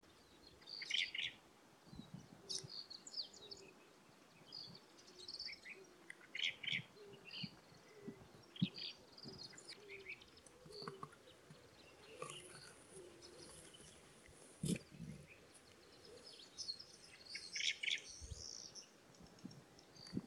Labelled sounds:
Yemen Thrush (Turdus menachensis)
- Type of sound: alarm call, call
- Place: Abha, Aseer Province, Saudi Arabia
- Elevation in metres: 2500
- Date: 2019-04-13 07:00